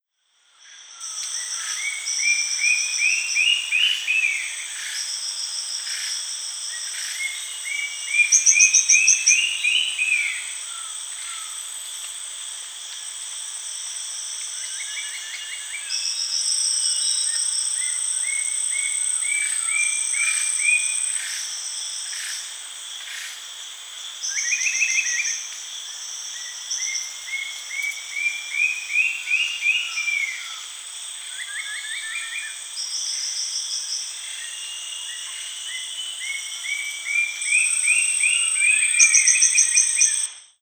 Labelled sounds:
Citron-bellied Attila (Attila citriniventris)
- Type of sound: song
- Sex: male
- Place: AM-354, Km 18, Careiro, Amazonas, Brazil
- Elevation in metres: 40
- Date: 2019-03-26 08:30
- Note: Terra firme, below the canopy